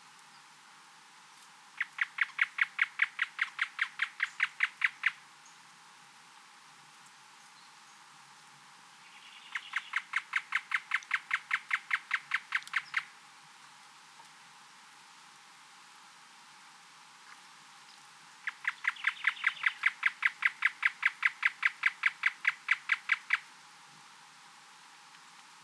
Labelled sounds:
Serra Antwren (Formicivora serrana)
- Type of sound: song